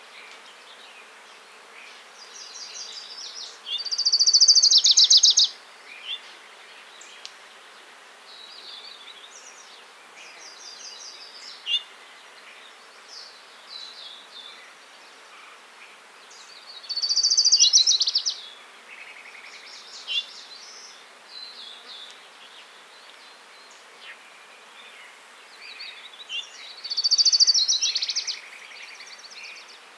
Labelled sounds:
Lucy's Warbler (Leiothlypis luciae)
- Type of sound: song
- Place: Cherry Creek, Gila County, Arizona, United States
- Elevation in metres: 800
- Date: 2015-05-02 09:30
- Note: High pass filter ran and amplified. The Western Tanager calling was clipped for XC288481